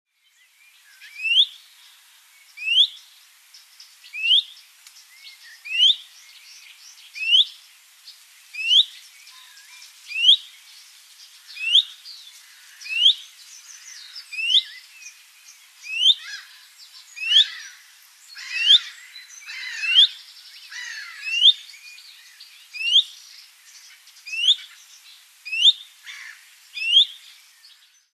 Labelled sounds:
Common Chaffinch (Fringilla coelebs)
- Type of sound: call
- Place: Laarne, East Flanders, Flemish Region, Belgium
- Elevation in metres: 10
- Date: 2007-05-16 15:00
- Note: Locatie: Kalkense Meersen, kalkenvaart, rietkragen en bomenrij